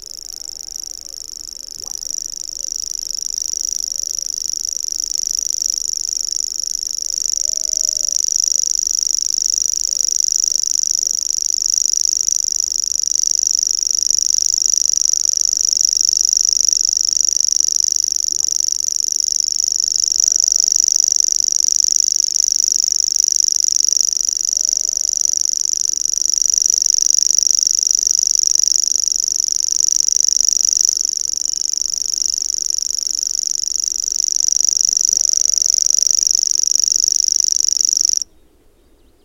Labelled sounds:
Common Grasshopper Warbler (Locustella naevia)
- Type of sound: song